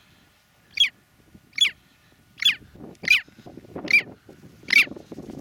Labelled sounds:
Long-tailed Jaeger (Stercorarius longicaudus)
- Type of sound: alarm call
- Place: Björkfjället, Ammarnäs, Västerbottens län, Sweden
- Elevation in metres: 850
- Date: 2011-06-10 18:00